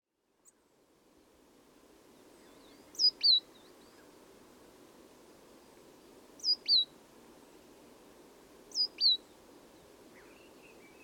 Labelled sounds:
Coal Tit (Periparus ater)
- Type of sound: call
- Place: Arrondissement de Gap (near Chorges), Hautes-Alpes, Provence-Alpes-Côte d'Azur, France
- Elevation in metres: 1500
- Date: 2024-03-07 17:30
- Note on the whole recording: Deux individus, l'un crie pendant que l'autre se toilette